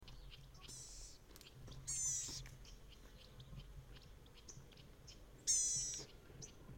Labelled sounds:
Blue-grey Gnatcatcher (Polioptila caerulea)
- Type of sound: call
- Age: adult
- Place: Rancho Tierra Colorada, Mexico
- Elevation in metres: 800
- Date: 2021-11-17 09:30